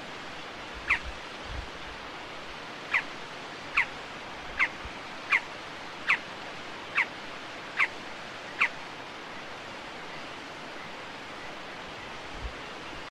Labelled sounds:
Rufous-vented Tapaculo (Scytalopus femoralis)
- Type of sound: song